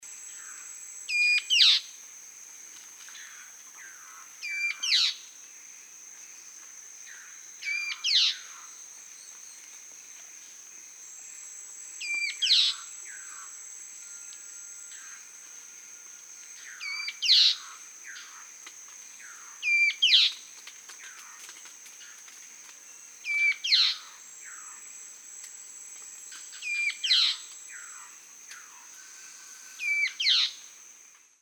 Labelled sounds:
Spix's Warbling Antbird (Hypocnemis striata)
- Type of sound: call
- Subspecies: affinis
- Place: Serra dos Carajás. Road to Salobo, Brazil
- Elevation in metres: 660
- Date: 2002-02-03 15:29